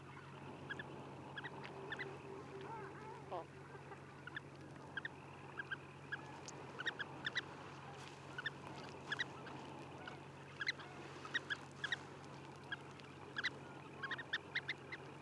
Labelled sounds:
Red Phalarope (Phalaropus fulicarius)
- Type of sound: song